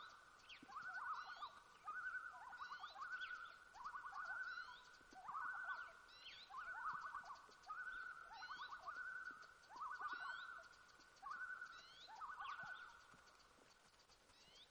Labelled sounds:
Common Loon (Gavia immer)
- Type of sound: call